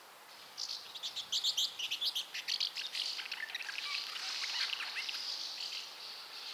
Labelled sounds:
Common House Martin (Delichon urbicum)
- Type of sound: call, flight call, song
- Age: adult
- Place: Hensies, Hainaut, Wallonie, Belgium
- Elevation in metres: 20
- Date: 2020-07-10 06:00
- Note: Recording from the biggest colony (95 nests in 2020) in the area. Call or song of adult just before to enter in the nest followed by song or call in the nest.HP Filter 1000Hz, -6dB, ME66 + Mixpre 3